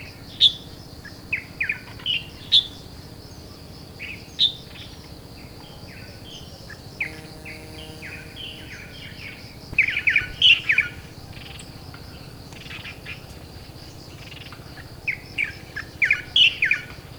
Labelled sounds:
Light-vented Bulbul (Pycnonotus sinensis)
- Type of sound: song